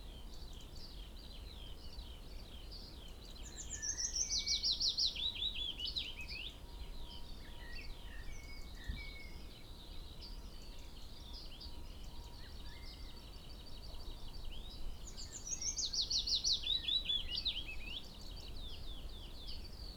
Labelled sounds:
Willow Warbler (Phylloscopus trochilus)
- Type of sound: song